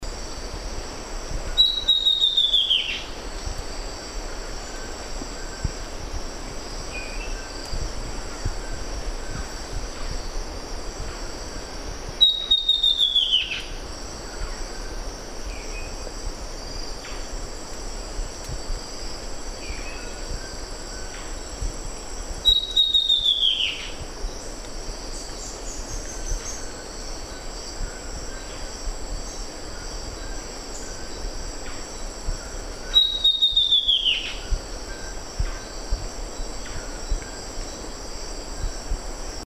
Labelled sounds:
Southern Chestnut-tailed Antbird (Sciaphylax hemimelaena)
- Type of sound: song
- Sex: male
- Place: Porto de Moz, Para, Brazil
- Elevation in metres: 40
- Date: 2012-02-11 10:00